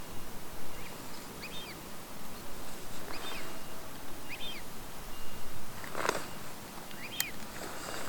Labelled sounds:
Fulvous Whistling Duck (Dendrocygna bicolor)
- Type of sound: flight call
- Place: De Zoom - Kalmthoutse Heide (near Kalmthout), Antwerpen, Vlaanderen, Belgium
- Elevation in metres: 20
- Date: 2019-10-24 00:00